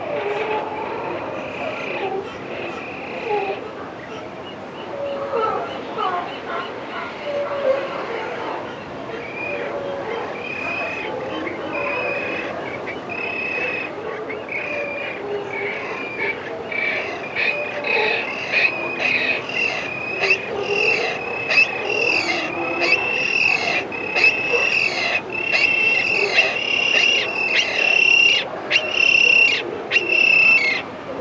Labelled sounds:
Cassin's Auklet (Ptychoramphus aleuticus)
- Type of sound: song